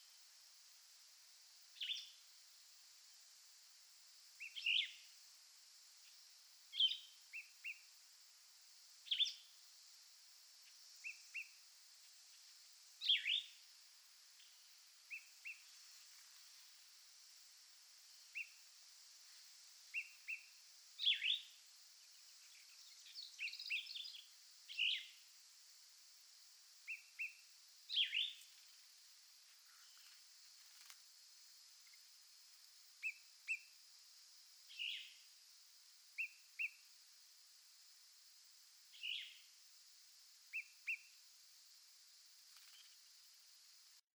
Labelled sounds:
Greater Pewee (Contopus pertinax)
- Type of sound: call